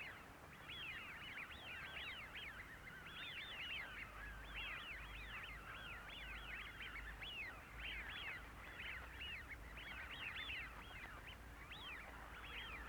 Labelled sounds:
Eurasian Wigeon (Mareca penelope)
- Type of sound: call